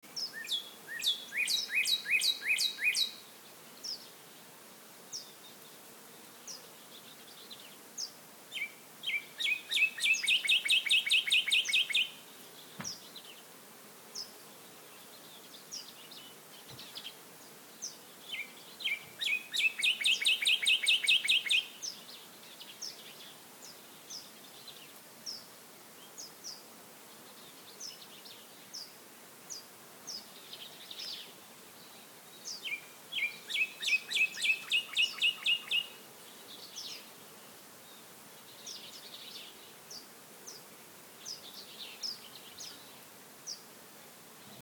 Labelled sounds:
Northern Cardinal (Cardinalis cardinalis)
- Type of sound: song
- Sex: male
- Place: Madera Canyon, Santa Cruz Co., Arizona, United States
- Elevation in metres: 1500
- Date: 2013-06-02 08:15